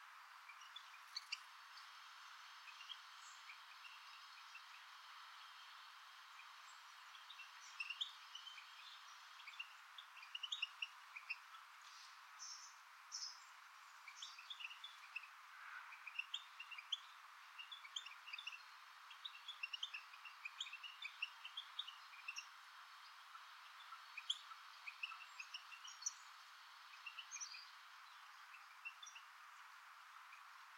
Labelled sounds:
European Goldfinch (Carduelis carduelis)
- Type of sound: call, song
- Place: El paraiso, Isdabe, Estepona, Andalucía, Spain
- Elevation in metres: 60
- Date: 2017-10-04 09:00
- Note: H5 Telinga stereo ab. 7 meters distance +20C